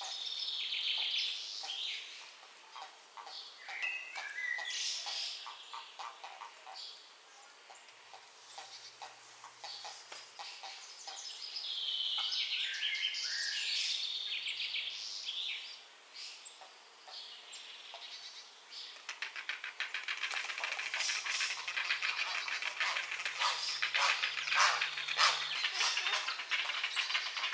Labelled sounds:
Grey Heron (Ardea cinerea)